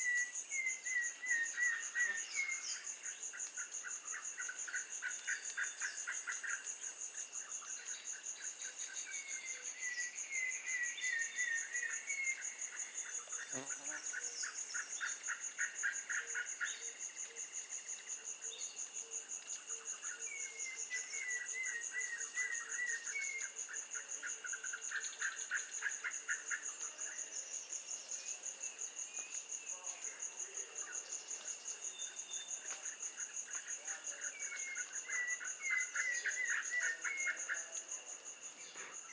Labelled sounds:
Kemp's Longbill (Macrosphenus kempi)
- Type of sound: song
- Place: Abrafo Forest, Ghana
- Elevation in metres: 170
- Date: 2023-01-01 07:00